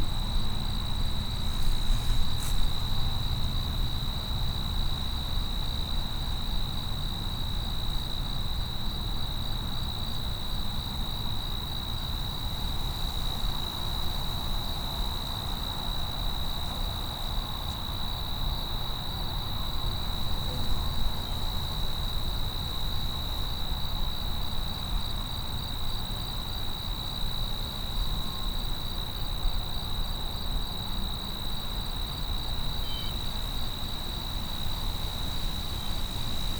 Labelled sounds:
Black-horned tree cricket (Oecanthus nigricornis)
- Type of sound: calling song
- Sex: male
- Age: adult
- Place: Croton Point Park, Croton-on-Hudson, Westchester County, New York, United States
- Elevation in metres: 30
- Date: 2023-09-22 15:20
- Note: Windy and partly cloudy. Ambient temperature may not reflect cricket's temperature